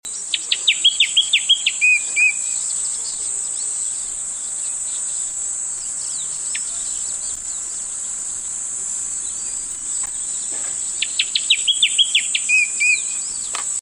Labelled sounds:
Chestnut-vented Warbler (Curruca subcoerulea)
- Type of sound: Song
- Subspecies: cinerascens
- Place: Namibia Okaukuejo, Namibia
- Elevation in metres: 1100
- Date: 2009-11-15 15:32